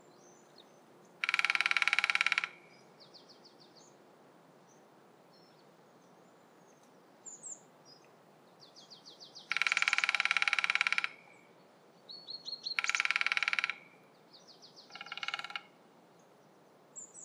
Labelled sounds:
Lesser Spotted Woodpecker (Dryobates minor)
- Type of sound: drumming